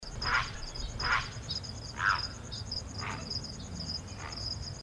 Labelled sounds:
Great Blue Heron (Ardea herodias)
- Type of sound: call
- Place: Tres Rios Overbank Wetlands, Maricopa County, Arizona, United States
- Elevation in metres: 300
- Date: 2014-07-19 08:19